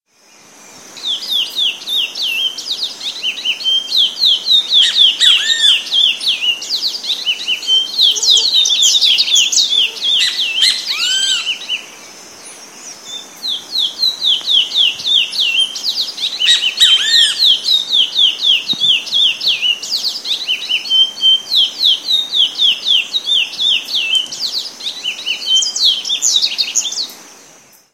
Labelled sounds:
Chestnut-bellied Seed Finch (Oryzoborus angolensis)
- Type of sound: song
- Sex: male
- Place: Hotel Donati, Itatiaia NP, Rio de Janeiro state, Brazil
- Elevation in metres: 950
- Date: 2014-01-08 09:00
- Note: Male singing in a small open area between the lodges. (birding with Bruno Lima)